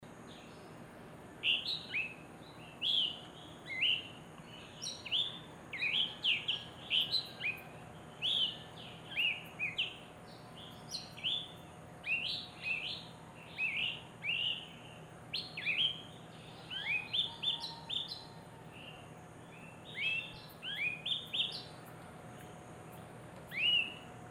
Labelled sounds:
Micronesian Myzomela (Myzomela rubratra)
- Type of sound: dawn song
- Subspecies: kobayashii
- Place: Ngarmeduu Bay Conservation Area, Koror, Palau
- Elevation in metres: 10
- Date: 2002-02-01 05:15